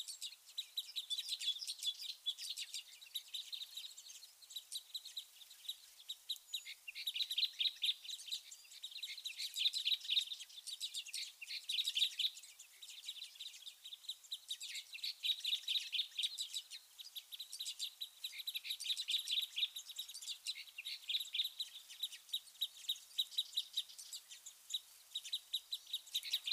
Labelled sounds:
Red Crossbill (Loxia curvirostra)